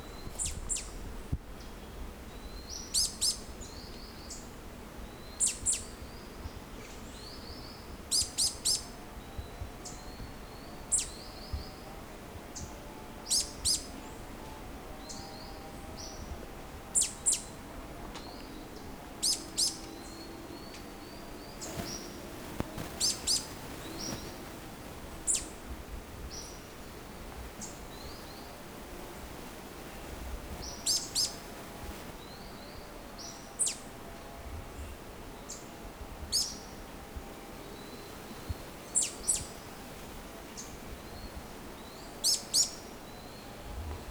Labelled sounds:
Yellow-crested Tanager (Loriotus rufiventer)
- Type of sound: song
- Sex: male
- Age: adult
- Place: Quebrada Mishquiyacu, Moyobamba, San Martin, Peru
- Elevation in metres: 1100
- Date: 2022-11-12 06:30